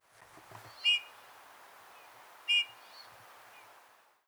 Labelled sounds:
Eurasian Bullfinch (Pyrrhula pyrrhula)
- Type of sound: call
- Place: Kalana, Hiiumaa vald, Hiiu maakond, Estonia
- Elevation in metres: 0
- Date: 2021-10-24 08:00
- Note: Migrant stopping at headland. HPF NR